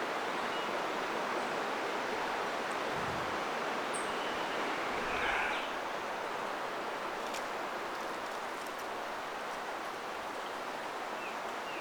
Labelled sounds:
Andean Cock-of-the-rock (Rupicola peruvianus)
- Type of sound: song